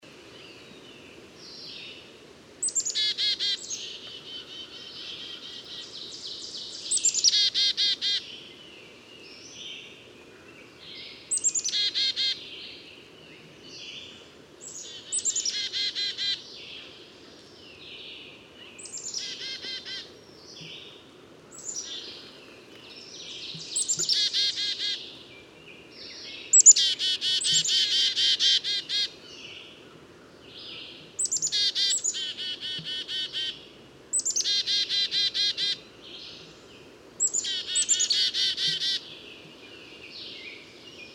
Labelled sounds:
Black-capped Chickadee (Poecile atricapillus)
- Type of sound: call, song
- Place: Caroline (near Brooktondale), Tompkins County, New York, United States
- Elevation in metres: 550
- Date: 2019-06-11 07:00
- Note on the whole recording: Bird Seen and followed inside a thicket